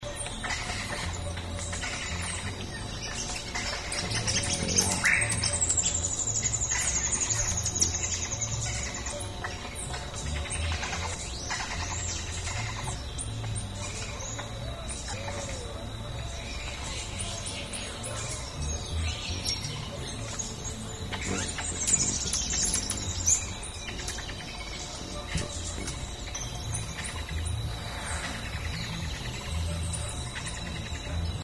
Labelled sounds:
Mountain Velvetbreast (Lafresnaya lafresnayi)
- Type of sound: song
- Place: San Bernardo (Cundinamarca), Colombia
- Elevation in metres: 2500
- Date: 2008-08-03 07:48
- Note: Dos colibfries de lafresnayi, peleando en vuelo. Tambien hay sonidos de nidos de ardillas Sciurus